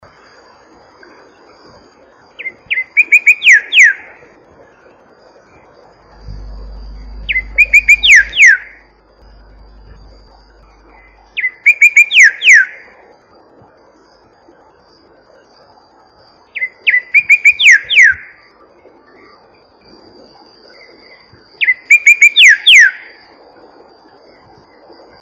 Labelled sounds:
Blue-grey Saltator (Saltator coerulescens)
- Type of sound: song
- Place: Calilegua, Jujuy, Argentina
- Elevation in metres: 660
- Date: 2006-11-20 17:15
- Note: after play back